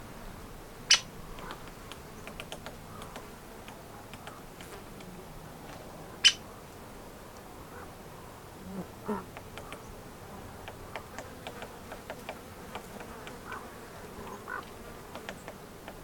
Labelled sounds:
Ladder-backed Woodpecker (Dryobates scalaris)
- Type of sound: call, drumming
- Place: 117th East, Ave. I, Lancaster, Los Angeles County, California, United States
- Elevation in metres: 750
- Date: 2018-10-28 13:59